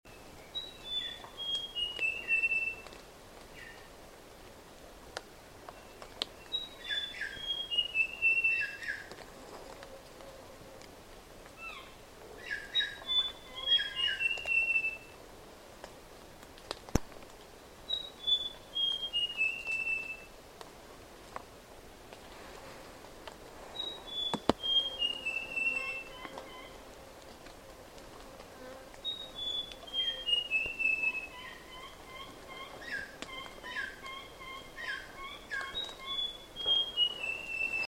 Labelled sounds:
Papuan Logrunner (Orthonyx novaeguineae)
- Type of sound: call
- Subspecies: victorianus
- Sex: male
- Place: 7 corners, near Tari Gap, Southern Highlands, Papua New Guinea
- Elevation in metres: 2700
- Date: 2014-04-22 09:30
- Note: This male crept in in response to my brief speculative playback, luckily early in the season so not yet taped out. As always very hard to see as he crept mouse-like by, but he did sit on a mossy log for a nice view